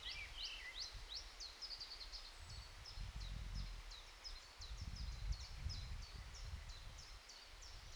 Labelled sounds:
Iberian Chiffchaff (Phylloscopus ibericus)
- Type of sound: song
- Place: Caen, Calvados, Normandie, France
- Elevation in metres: 10
- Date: 2020-05-23 20:55
- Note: Bird discovered by Bruno Lang, this morning. L'oiseau est peu loquace ce soir. 4-5 strophes entendues vers 20:50, puis à nouveau quelques phrases cinq minutes plus tard. Une seule strophe captée (au début de l'enregistrement). Puis deux Pouillots véloces enchaînent. Jacques